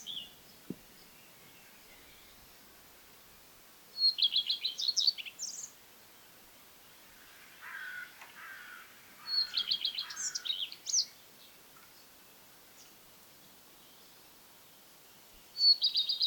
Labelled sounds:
Common Redstart (Phoenicurus phoenicurus)
- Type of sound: song